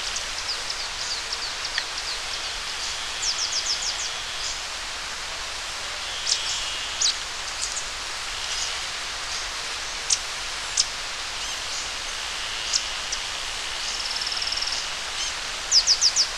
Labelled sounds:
Streak-capped Antwren (Terenura maculata)
- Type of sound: call